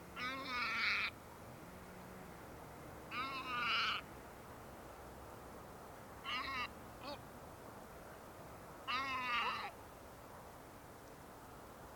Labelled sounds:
Caspian Gull (Larus cachinnans)
- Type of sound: call
- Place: Gmina Osieczna (near Osieczna), leszczyński, Greater Poland Voivodeship, Poland
- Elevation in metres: 70
- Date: 2021-12-29 11:21
- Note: About 30 birds on lake ice with 10 Larus argentatus. Recorder: Zoom H5 + Sennheiser MKE 600. No edit